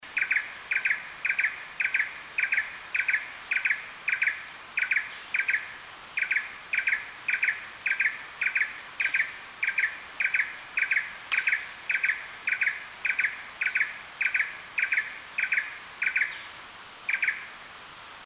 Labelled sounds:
Blue-eared Barbet (Psilopogon duvaucelii)
- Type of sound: song
- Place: Kaeng Krachan National Park, Ban Krang, KM 15-18, Phetchaburi, Thailand
- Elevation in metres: 320
- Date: 2012-12-13 12:53
- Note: Bird in large tree on the edge of open camping ground